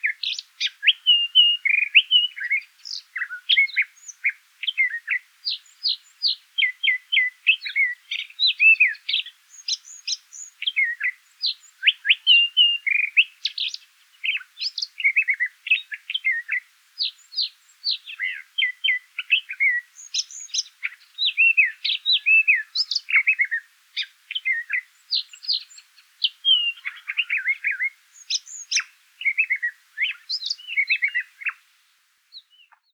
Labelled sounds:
White-throated Robin-Chat (Cossypha humeralis)
- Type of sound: song